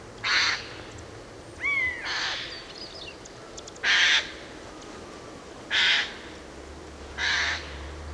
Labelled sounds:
Eurasian Jay (Garrulus glandarius)
- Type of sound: call
- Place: Aghione, Haute-Corse, Corse, France
- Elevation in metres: 70
- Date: 2021-03-01 10:30